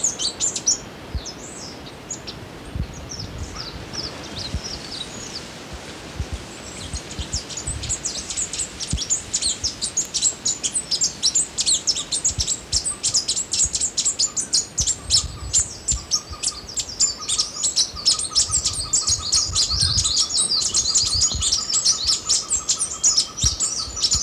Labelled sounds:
Plushcap (Catamblyrhynchus diadema)
- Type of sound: song